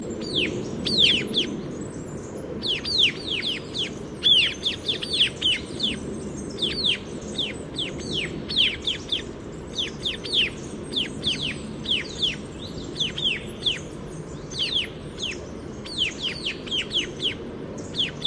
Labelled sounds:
White-capped Tanager (Sericossypha albocristata)
- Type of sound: song
- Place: Reserva Rio Blanco, Aguas de Manizales, Manizales, Colombia
- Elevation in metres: 2600
- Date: 2016-11-23 17:30